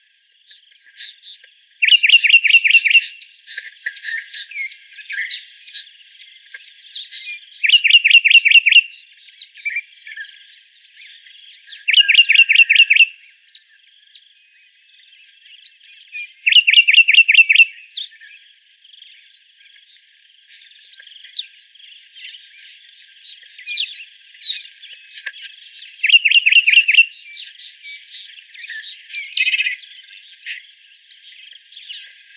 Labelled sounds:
Ashy Tit (Melaniparus cinerascens)
- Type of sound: call
- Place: Klerksdorp, Southern DC, North West, South Africa
- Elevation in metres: 1400
- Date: 2018-12-02 05:00
- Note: Wind noise reduced